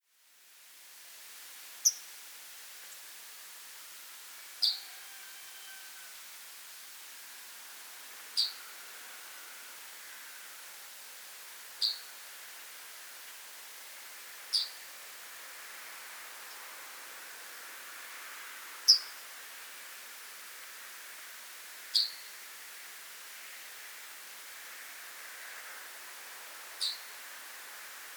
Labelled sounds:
Yellowhammer (Emberiza citrinella)
- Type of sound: call
- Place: Gmina Limanowa (near Limanowa), limanowski, małopolskie, Poland
- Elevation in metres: 500
- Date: 2019-08-09 05:25
- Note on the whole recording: Mountain town, high pass filter 3000Hz 12 dB,, ZOOM H1